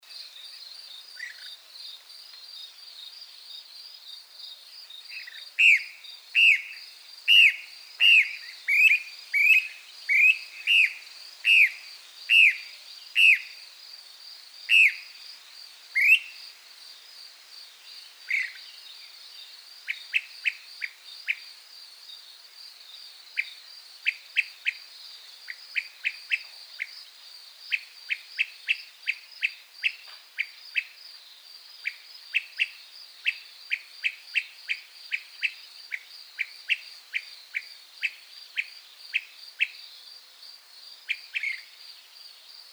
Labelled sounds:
Brown-crested Flycatcher (Myiarchus tyrannulus)
- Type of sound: call, duet
- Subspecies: magister
- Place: Portal, Arizona, United States
- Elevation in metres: 1400
- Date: 2012-07-01 05:11
- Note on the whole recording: one call series, then three duet series, interspersed with whip series